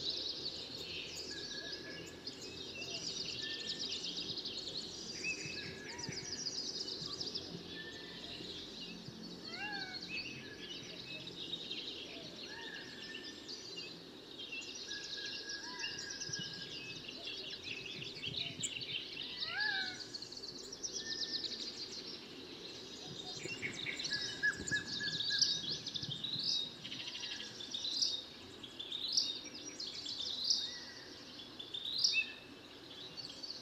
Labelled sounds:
Vermilion Flycatcher (Pyrocephalus obscurus)
- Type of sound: dawn song